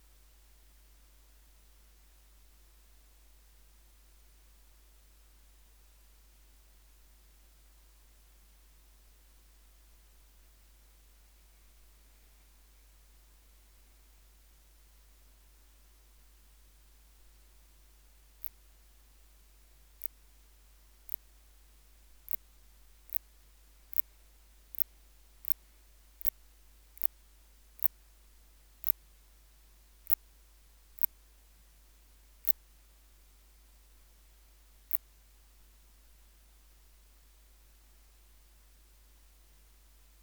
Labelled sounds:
Mediterranean Katydid (Phaneroptera nana)
- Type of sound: ? calling song
- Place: Baden-Württemberg, Heidelberg, 28 vii 2018, coll. Martina Heller, location:, Germany
- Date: 2018-07-31 18:18